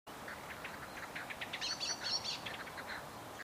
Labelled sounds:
Common Blackbird (Turdus merula)
- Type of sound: flight call
- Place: corredor del guadaíra, sevilla, andalucía, Spain
- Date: 2015-09-20
- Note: El río Guadaira no es demasiado grande pero sin embargo es un importante corredor migratorio para los paseriformes migratorios. La vegetación que lo rodea es principalemtente de tarays, y más allá hay algunos eriales y cultivos de anuales, además de algunos restos de bosque de ribera